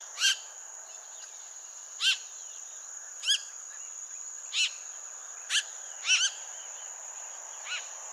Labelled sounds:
Great-tailed Grackle (Quiscalus mexicanus)
- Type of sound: flight call
- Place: ASHRAM PUERTO ESCONDIDO, El Tomatal Santa María Colotepec, Oaxaca, Mexico
- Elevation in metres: 10
- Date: 2022-08-11 07:49
- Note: wildtronics mono amplified TAscam DR05 3 birds